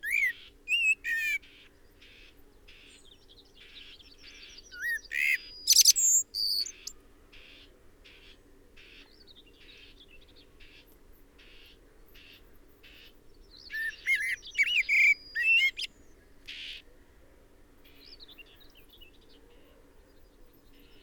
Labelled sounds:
Common Blackbird (Turdus merula)